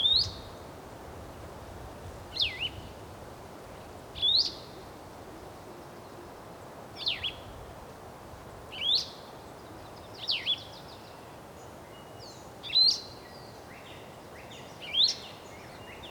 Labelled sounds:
Plumbeous Vireo (Vireo plumbeus)
- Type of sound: song